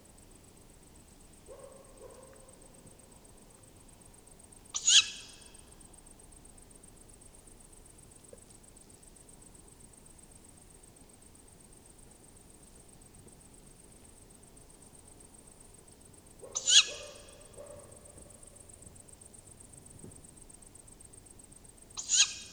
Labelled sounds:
Ural Owl (Strix uralensis)